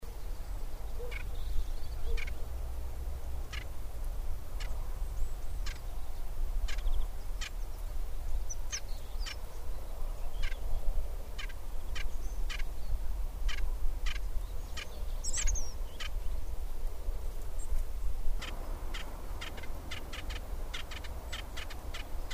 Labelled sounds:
Balearic Warbler (Curruca balearica)
- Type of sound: call
- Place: Port de Pollenca (Mallorca), Spain
- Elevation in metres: 50
- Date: 2010-11-10 17:00
- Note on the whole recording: sometimes considered as seperate species Balearic Warbler